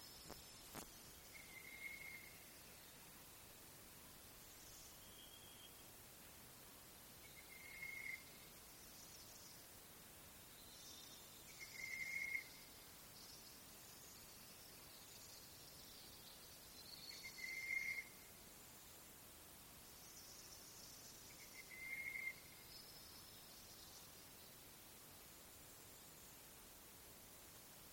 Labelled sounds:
Rusty-breasted Wren-Babbler (Gypsophila rufipectus)
- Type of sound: call, song
- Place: Mount Kerinci, West Sumatra, Sumatra, Indonesia
- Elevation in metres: 2100
- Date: 2015-02-24 13:30